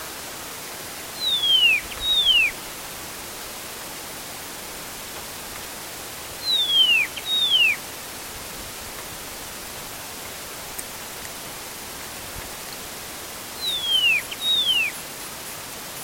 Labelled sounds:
Karoo Long-billed Lark (Certhilauda subcoronata)
- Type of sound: call
- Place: Graaff-Reinet, Western District, Eastern Cape, South Africa
- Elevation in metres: 950
- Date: 2019-06-19 08:30